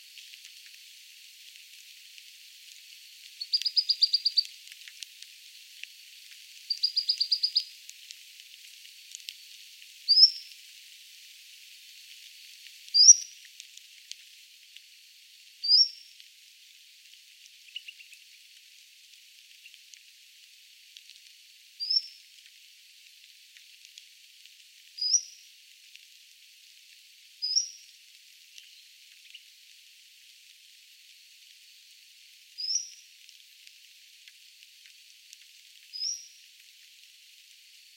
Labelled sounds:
Apo Sunbird (Aethopyga boltoni)
- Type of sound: call